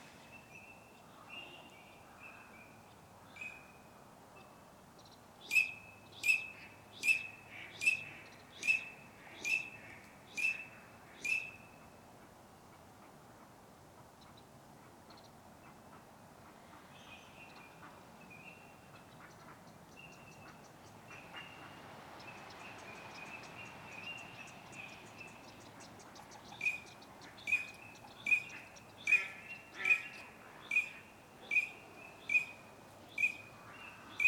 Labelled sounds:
Eurasian Teal (Anas crecca)
- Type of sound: call